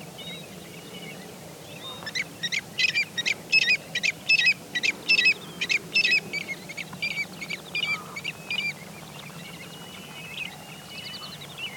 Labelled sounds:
Orange River Francolin (Scleroptila gutturalis)
- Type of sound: song